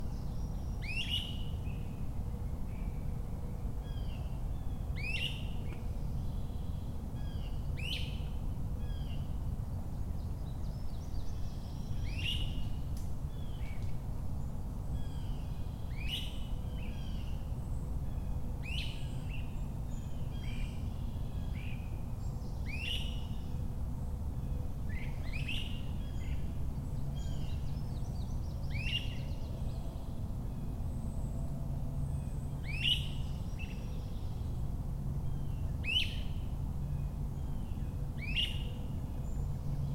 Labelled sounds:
Great Crested Flycatcher (Myiarchus crinitus)
- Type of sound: call, song
- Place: Hyland Lake Park Reserve - Recreation Area (near Bloomington), Hennepin County, Minnesota, United States
- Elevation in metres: 260
- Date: 2020-06-21 07:00